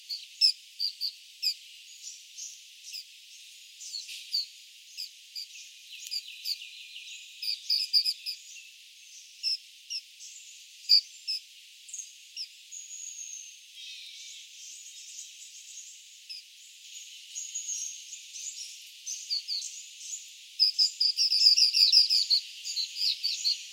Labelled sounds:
Seychelles White-eye (Zosterops modestus)
- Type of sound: call
- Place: Grand Anse Mahe, Seychelles
- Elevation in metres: 480
- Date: 2017-10-22 07:30